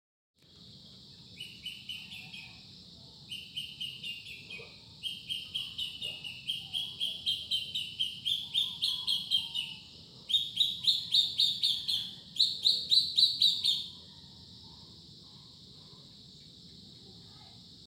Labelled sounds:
Philippine Hawk-Cuckoo (Hierococcyx pectoralis)
- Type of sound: call
- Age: adult
- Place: Antipolo City (near Antipolo), Rizal, Calabarzon, Philippines
- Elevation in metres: 80
- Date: 2020-06-10 18:30
- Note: At dusk within a semi-populated housing subdivision with secondary growth, scrub and trees. It had rained earlier. The bird was in a tree 10 feet away and then flew to the top of a tall tree 10 yards away